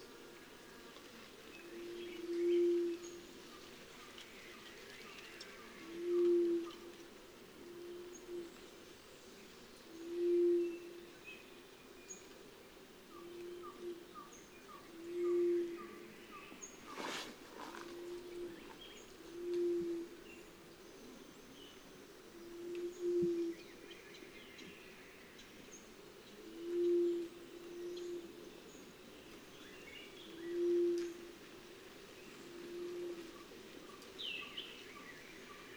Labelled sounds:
White-faced Quail-Dove (Zentrygon albifacies)
- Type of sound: song